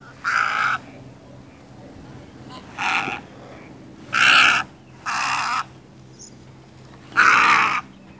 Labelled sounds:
Little Egret (Egretta garzetta)
- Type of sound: call
- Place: Diaccia Botrona marsh, Castiglione della Pescaia, Italy
- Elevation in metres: 0
- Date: 2006-10-28
- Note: Two egrets are fighting